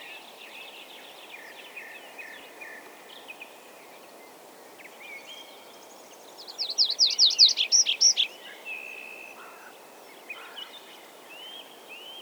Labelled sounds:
Tree Pipit (Anthus trivialis)
- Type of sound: song